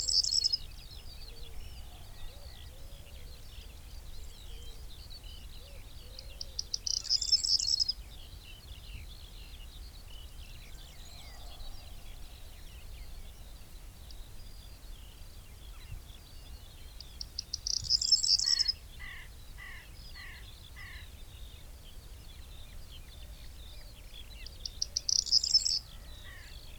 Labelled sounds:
Corn Bunting (Emberiza calandra)
- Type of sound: song